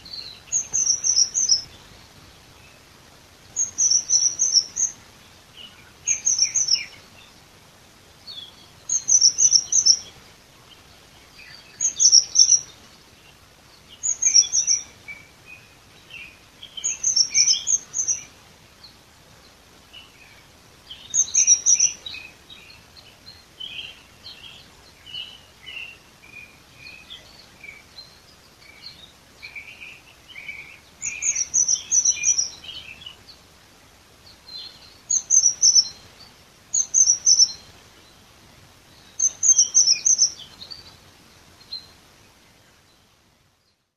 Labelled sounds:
Long-tailed Tit (Aegithalos caudatus)
- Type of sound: alarm call